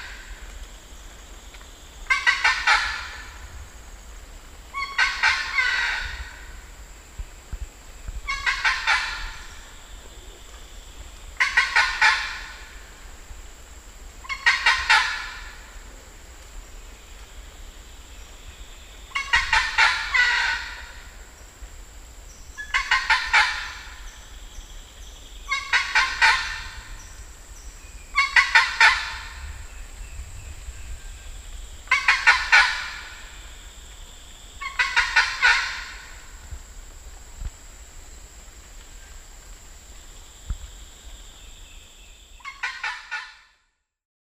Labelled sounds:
Red-throated Caracara (Ibycter americanus)
- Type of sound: call